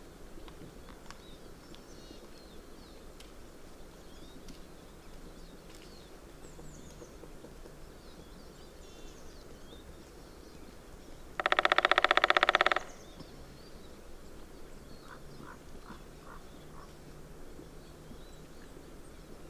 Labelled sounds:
Eurasian Three-toed Woodpecker (Picoides tridactylus)